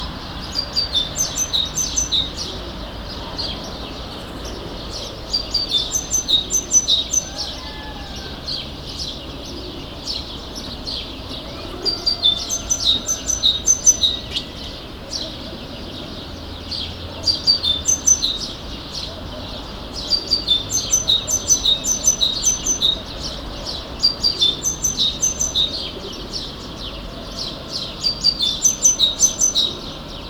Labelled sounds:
Great Tit (Parus major)
- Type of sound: dawn song
- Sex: male
- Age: adult
- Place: Xylofagou, Ammochostos, Cyprus
- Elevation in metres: 50
- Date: 2024-03-11 05:54